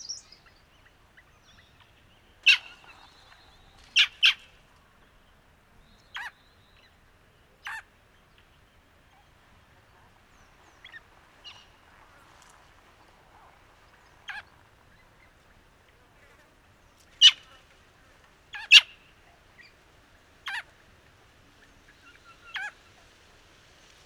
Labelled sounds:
Eastern Bluebonnet (Northiella haematogaster)
- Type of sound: call